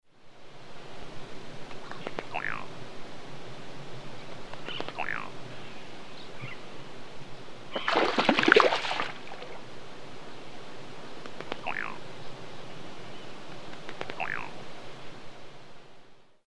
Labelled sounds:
Andean Duck (Oxyura ferruginea)
- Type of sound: call
- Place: Villa Pehuenia-laguna Costa Azul, Neuquen, Argentina
- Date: 2005-01-23